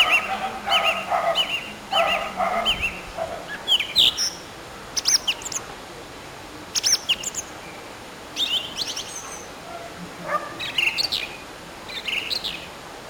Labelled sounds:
Song Thrush (Turdus philomelos)
- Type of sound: song